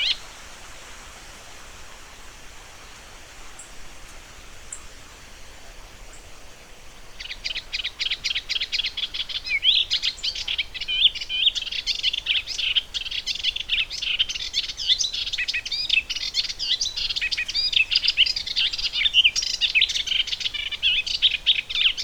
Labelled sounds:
Melodious Warbler (Hippolais polyglotta)
- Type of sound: song